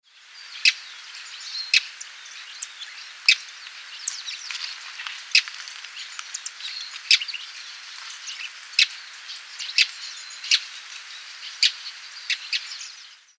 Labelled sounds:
Citron-headed Yellow Finch (Sicalis luteocephala)
- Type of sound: call
- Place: Rio Seco, Yavi, Jujuy, Argentina